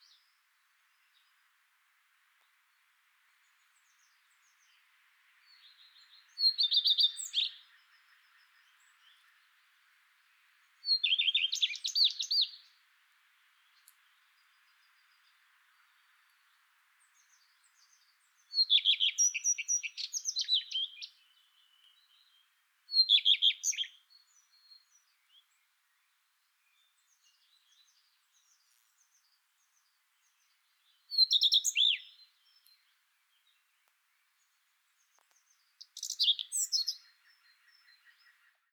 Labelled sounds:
Common Redstart (Phoenicurus phoenicurus)
- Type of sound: song